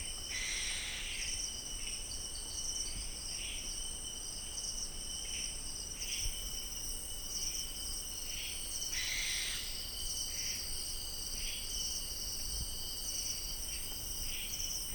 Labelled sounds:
Western Barn Owl (Tyto alba)
- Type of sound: call